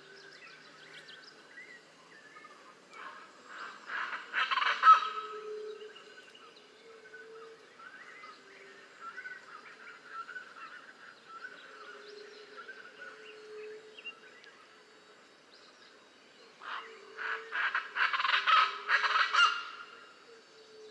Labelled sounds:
Rufous-bellied Chachalaca (Ortalis wagleri)